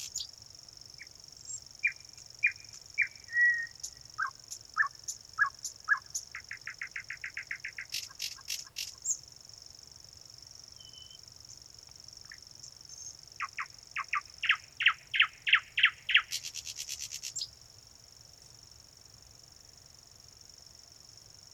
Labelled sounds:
Thrush Nightingale (Luscinia luscinia)
- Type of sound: song